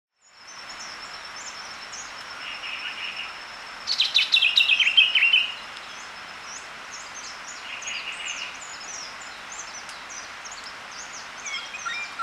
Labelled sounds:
Slaty Robin (Peneothello cyanus)
- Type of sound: song
- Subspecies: atricapilla
- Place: Bilbilokabip, Ok Tedi headwaters, Western Province, Papua New Guinea
- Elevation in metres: 1800
- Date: 2013-02-19 06:15